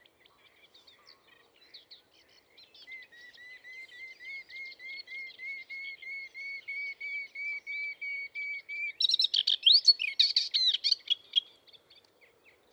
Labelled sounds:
Moustached Warbler (Acrocephalus melanopogon)
- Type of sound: song
- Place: Arles, Bouches-du-Rhône, Provence-Alpes-Côte d'Azur, France
- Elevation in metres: 0
- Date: 2018-04-03 07:24
- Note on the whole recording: two other singing birds in the background. Longer recording available